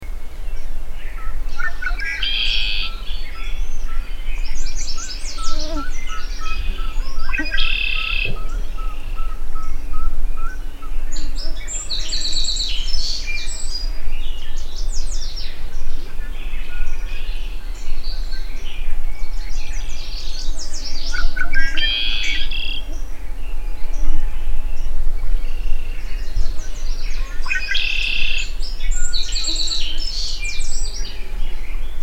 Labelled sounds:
Red-winged Blackbird (Agelaius phoeniceus)
- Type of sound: km south of Fishing Lake, SK song
- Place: Canada
- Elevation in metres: 3
- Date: 2013-06-04 20:03